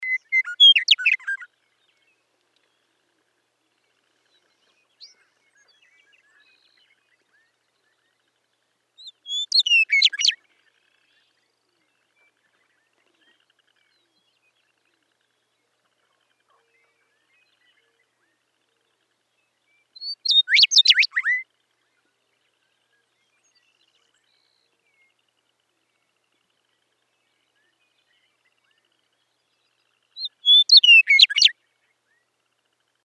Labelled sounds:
Western Meadowlark (Sturnella neglecta)
- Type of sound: song
- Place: Old Post No. 43 (near Fir Mountain), Division No. 3, Saskatchewan, Canada
- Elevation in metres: 850
- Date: 2014-06-08 06:38
- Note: individual No 4 recorded today